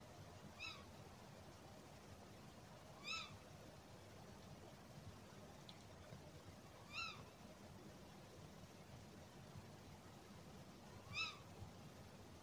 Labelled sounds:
Tawny Owl (Strix aluco)
- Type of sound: call
- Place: Osijek, Općina Osijek, Osječko-baranjska županija, Croatia
- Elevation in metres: 90
- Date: 2020-10-19 00:00
- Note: Strix aluco?